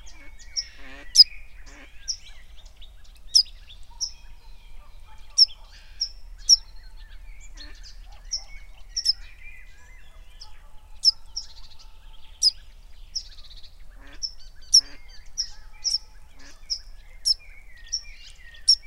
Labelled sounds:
Meadow Pipit (Anthus pratensis)
- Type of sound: alarm call